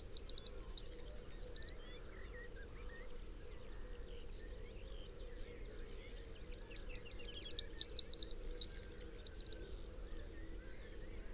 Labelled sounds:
Corn Bunting (Emberiza calandra)